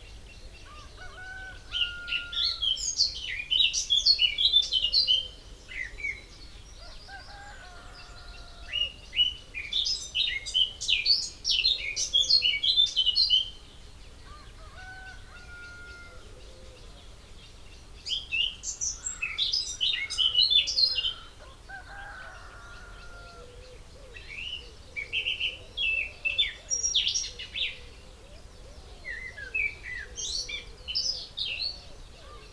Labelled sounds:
Eurasian Blackcap (Sylvia atricapilla)
- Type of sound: song